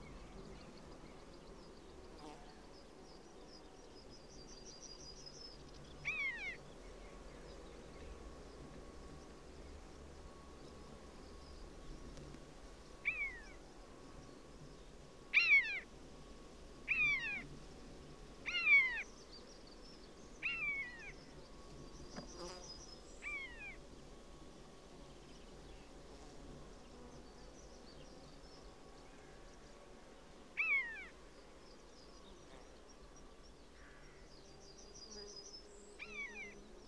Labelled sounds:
Common Buzzard (Buteo buteo)
- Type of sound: call